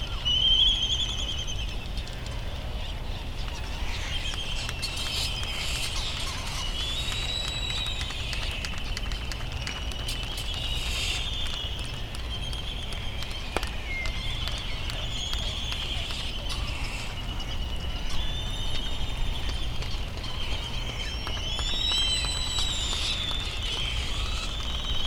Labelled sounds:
Laysan Albatross (Phoebastria immutabilis)